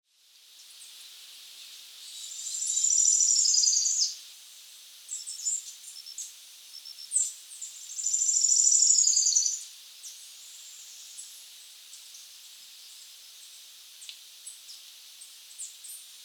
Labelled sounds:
Tropical Parula (Setophaga pitiayumi)
- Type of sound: call, song
- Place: Reserva Las Tangaras, Mindo, Pichincha, Ecuador
- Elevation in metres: 1400
- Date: 2013-12-13 12:27
- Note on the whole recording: Habitat: riparian secondary forest